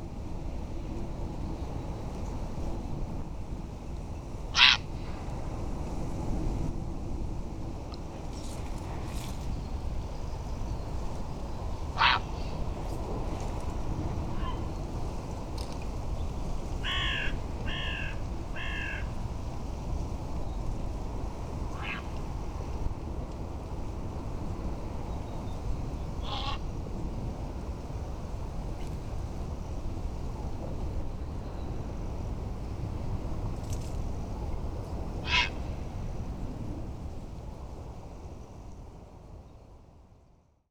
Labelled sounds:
Grey Heron (Ardea cinerea)
- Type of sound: flight call